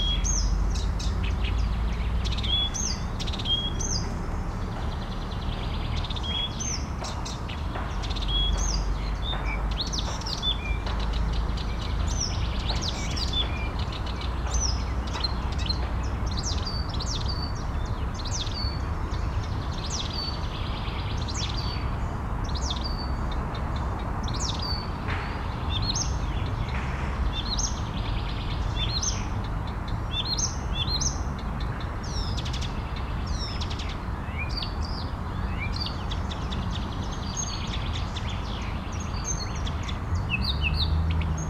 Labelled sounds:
Blyth's Reed Warbler (Acrocephalus dumetorum)
- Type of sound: song